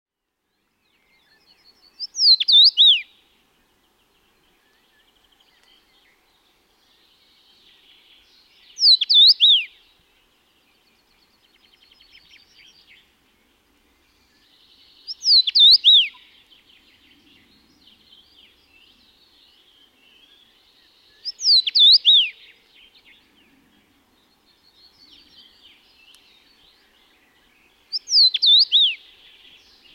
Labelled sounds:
Common Rosefinch (Carpodacus erythrinus)
- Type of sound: song
- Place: Östhammar, Uppsala län, Sweden
- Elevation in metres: 10
- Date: 2015-06-16 17:00